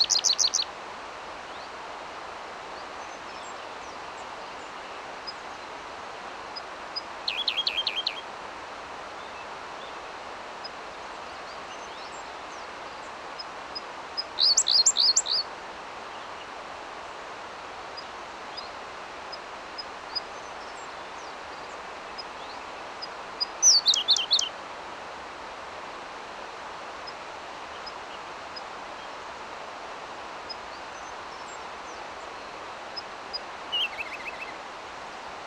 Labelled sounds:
Siberian Blue Robin (Larvivora cyane)
- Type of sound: song